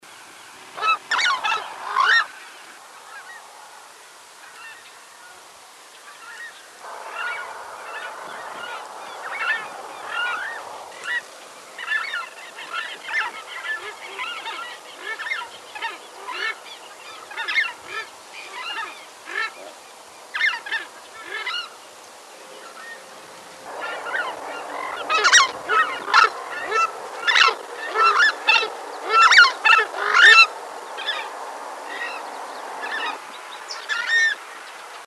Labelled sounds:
Southern Screamer (Chauna torquata)
- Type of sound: duet, song
- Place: Estação Ecológica do Banhado do Taim, Rio Grande, Rio Grande do Sul, Brazil
- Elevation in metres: 5
- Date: 2018-07-12 15:01